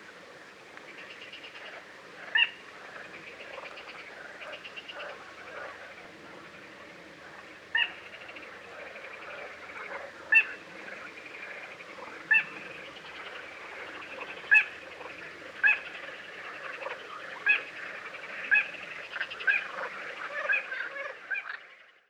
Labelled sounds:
Little Crake (Zapornia parva)
- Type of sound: song